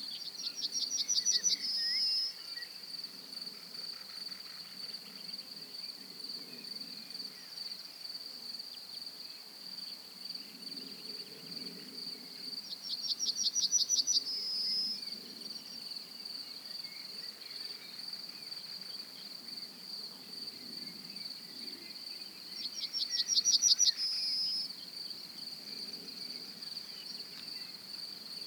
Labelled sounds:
Yellowhammer (Emberiza citrinella)
- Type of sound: song